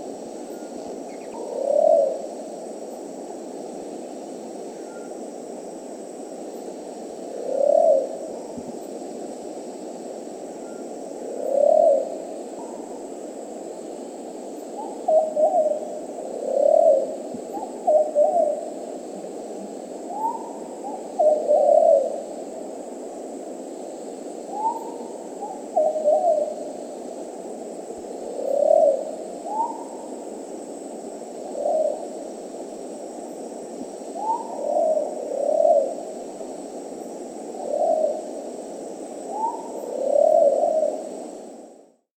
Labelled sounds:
Plumbeous Pigeon (Patagioenas plumbea)